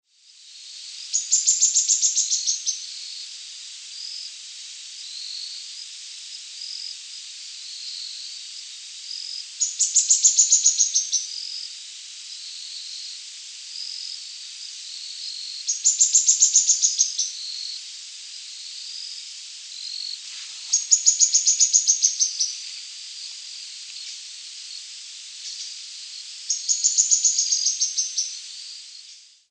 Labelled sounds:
Streaked Xenops (Xenops rutilans)
- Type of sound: song
- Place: Acambuco, Tartagal, Salta, Argentina
- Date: 2005-03-23